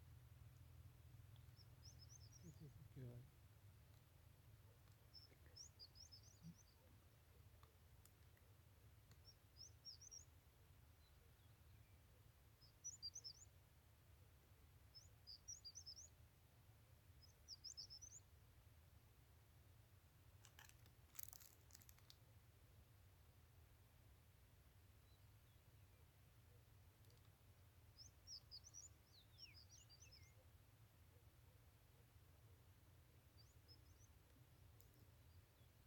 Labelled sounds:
Horned Lark (Eremophila alpestris)